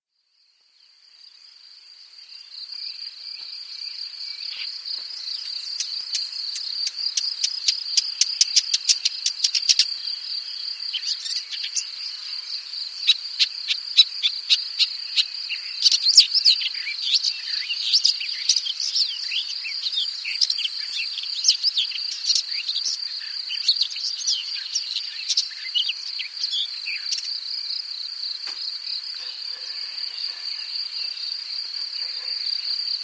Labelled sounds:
Red-backed Shrike (Lanius collurio)
- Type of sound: song
- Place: Les Sagnes, France
- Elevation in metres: 1000
- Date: 2010-08-06 08:30